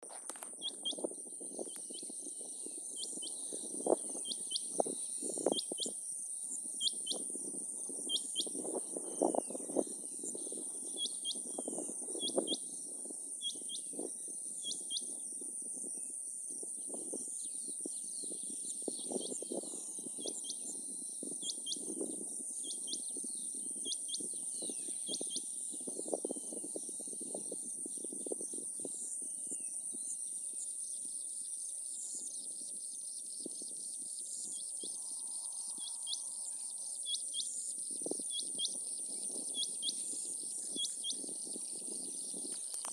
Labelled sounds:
Rain Quail (Coturnix coromandelica)
- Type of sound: song
- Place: Panje, Uran, Raigad, Maharashtra, India
- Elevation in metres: 0
- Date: 2019-09-14 09:30